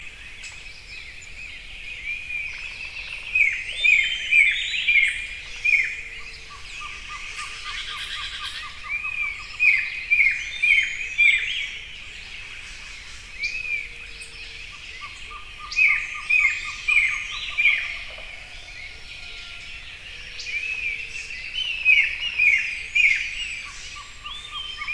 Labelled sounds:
Red-crowned Ant Tanager (Habia rubica)